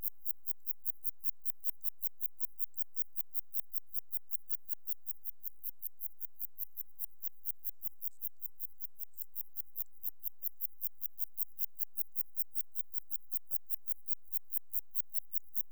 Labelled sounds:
Basque Bush-cricket (Zeuneriana abbreviata)
- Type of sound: calling song